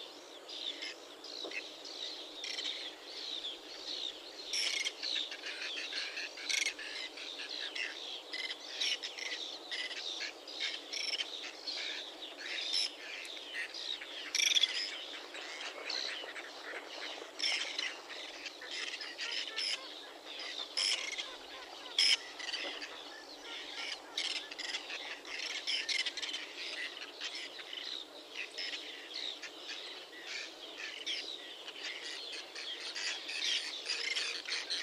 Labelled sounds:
Whiskered Tern (Chlidonias hybrida)